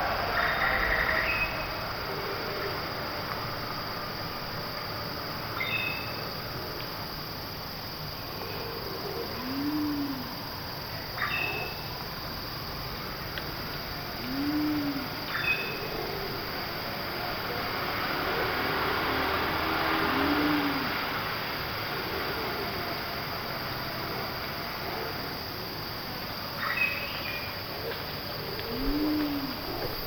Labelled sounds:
Andaman Woodpecker (Dryocopus hodgei)
- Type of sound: call, song
- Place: Manipur NP (aka Mt Harriet) - summit, India
- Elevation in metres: 360
- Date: 2022-03-14 15:09